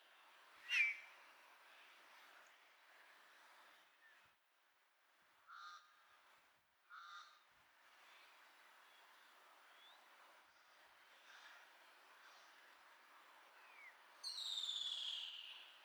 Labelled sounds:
Splendid Starling (Lamprotornis splendidus)
- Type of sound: call
- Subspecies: chrysonotis
- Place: Cocody, Abidjan, Ivory Coast
- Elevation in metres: 30
- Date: 2015-08-03 07:30